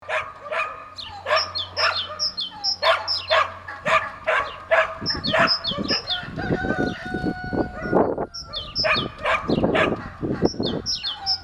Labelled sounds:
Great Tit (Parus major)
- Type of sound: song
- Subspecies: major
- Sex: male
- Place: Toky, Pidvolochys'kyi district, Ternopil's'ka oblast, Ukraine
- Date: 2016-03-10 13:30
- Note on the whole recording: singing bird on a tree